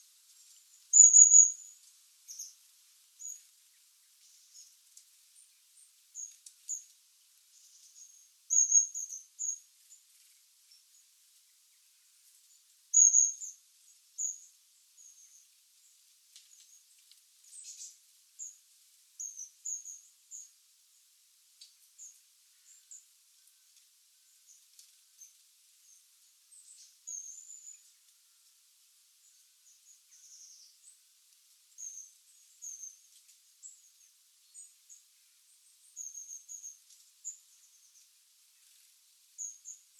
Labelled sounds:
Long-tailed Tit (Aegithalos caudatus)
- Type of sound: call
- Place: Brains, Loire-Atlantique, Pays de la Loire, France
- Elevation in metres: 10
- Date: 2017-11-09 11:30